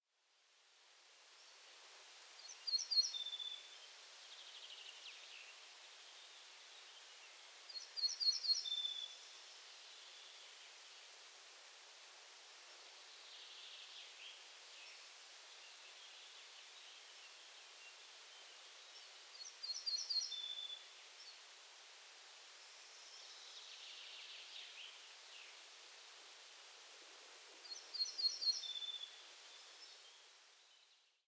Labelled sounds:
Ortolan Bunting (Emberiza hortulana)
- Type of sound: song
- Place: Gmina Bojanowo (near Gościejewice), rawicki, wielkopolskie, Poland
- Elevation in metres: 100
- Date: 2019-06-16 09:48
- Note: Countryside, edge of a forest, high pass filter 2400 Hz 6 dB, ZOOM H1n